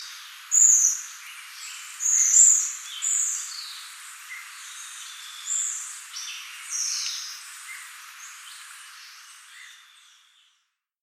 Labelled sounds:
Olive-green Tanager (Orthogonys chloricterus)
- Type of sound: call
- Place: Green Trail, Reserva Ecológica de Guapiaçu, RJ, Brazil
- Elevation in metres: 400
- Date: 2015-11-29 12:30